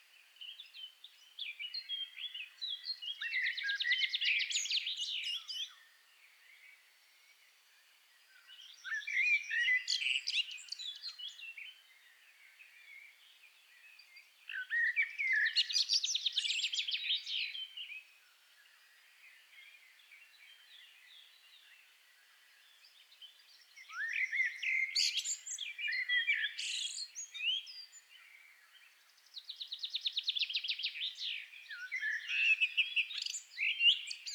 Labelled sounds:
Common Blackbird (Turdus merula)
- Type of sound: song